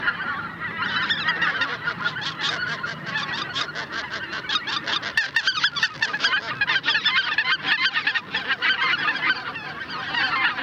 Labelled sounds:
Greater White-fronted Goose (Anser albifrons)
- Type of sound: flight call
- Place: Arrondissement Diksmuide (near Diksmuide), West-Vlaanderen, Vlaams Gewest, Belgium
- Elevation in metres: 0
- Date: 2023-01-19 15:00
- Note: Not edited